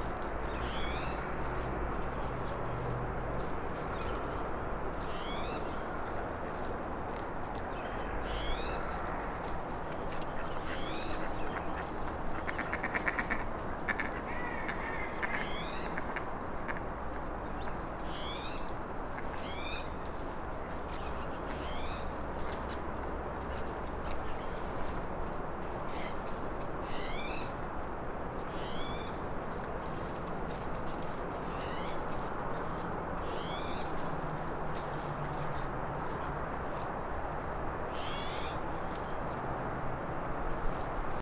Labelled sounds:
Sooty Fox Sparrow (Passerella unalaschcensis)
- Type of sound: call